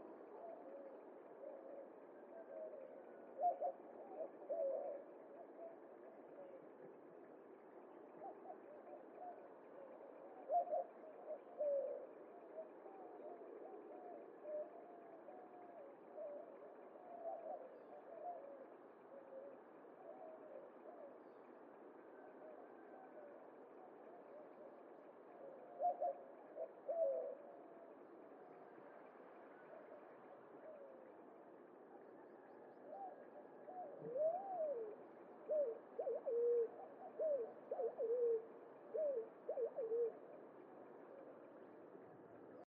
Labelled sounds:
Red-billed Pigeon (Patagioenas flavirostris)
- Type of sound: song